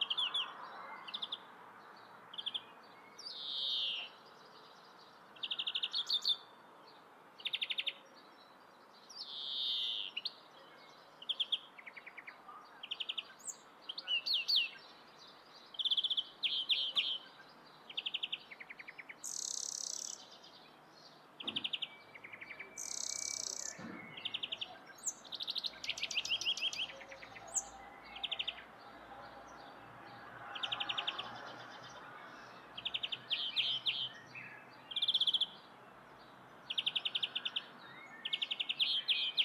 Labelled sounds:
European Greenfinch (Chloris chloris)
- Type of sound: song